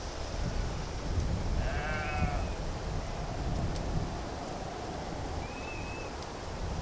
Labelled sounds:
Eurasian Stone-curlew (Burhinus oedicnemus)
- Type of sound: call, flight call, nocturnal flight call
- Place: Arrondissement de Vannes (near Sérent), Morbihan, Brittany, France
- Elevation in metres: 60
- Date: 2024-03-20 23:00